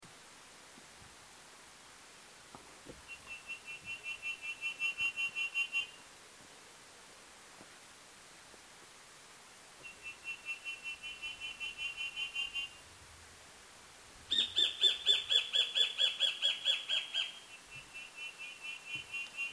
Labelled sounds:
Frill-necked Monarch (Arses lorealis)
- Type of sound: running water in a creek
- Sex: male
- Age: adult
- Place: Lockhart, Cook Shire, Queensland, Australia
- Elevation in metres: 30
- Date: 2022-09-23 11:40